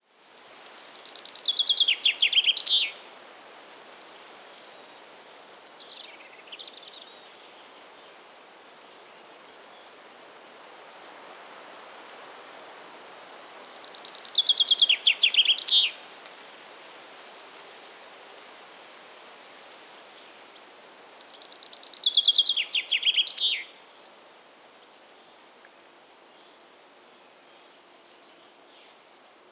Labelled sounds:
Common Chaffinch (Fringilla coelebs)
- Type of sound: song
- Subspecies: coelebs
- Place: Noalhac, Lozère, Languedoc-Roussillon Midi-Pyrénées, France
- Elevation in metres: 1200
- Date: 2016-06-25 20:50
- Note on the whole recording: Same bird as XC333215. High-pass filtered (1000Hz, 6dB)